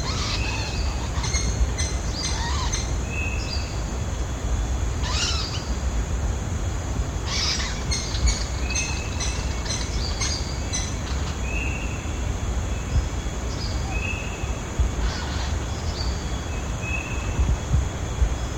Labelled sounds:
Maroon Woodpecker (Blythipicus rubiginosus)